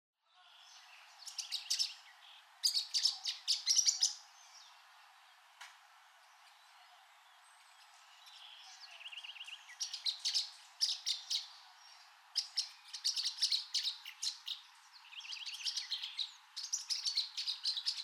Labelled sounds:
Green-rumped Parrotlet (Forpus passerinus)
- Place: Montravel - Rémire-Montjoly, French Guiana
- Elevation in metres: 0
- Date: 2010-06-13 10:30
- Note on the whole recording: 2 recordings of the same birds put together